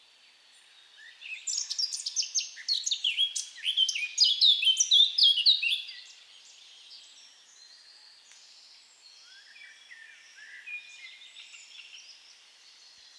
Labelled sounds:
Eurasian Blackcap (Sylvia atricapilla)
- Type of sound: song